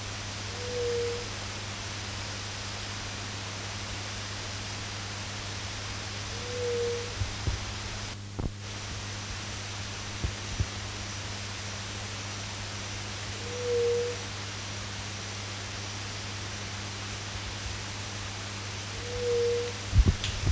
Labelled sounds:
Grey-fronted Dove (Leptotila rufaxilla)
- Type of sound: song
- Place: Cocha Cashu Biological Station, Manu National Park, Peru
- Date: 2001-08-22
- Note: note 3 onwards was response to playback of first two notes. Habitat: Evergreen lowland forest, Flood plain forest. Ref: CC3B316